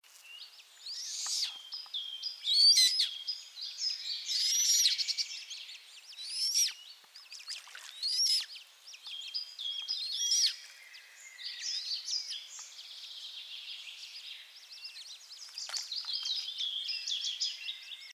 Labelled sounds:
Eurasian Coot (Fulica atra)
- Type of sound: begging call
- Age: juvenile
- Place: Berlin, Spandau Forest, Germany
- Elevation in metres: 30
- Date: 2020-06-05 12:40
- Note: Two adults and four juveniles swimming on forest lake ("Kleiner Mittelheidesee")